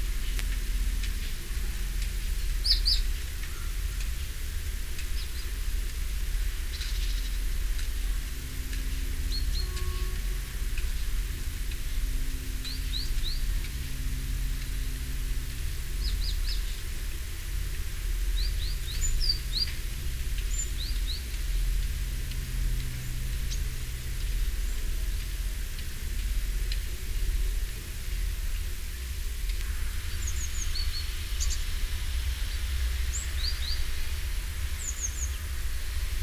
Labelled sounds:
Great Tit (Parus major)
- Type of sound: call